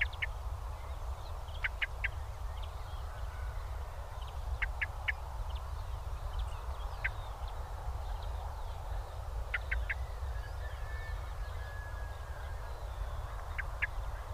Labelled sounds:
Common Blackbird (Turdus merula)
- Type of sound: call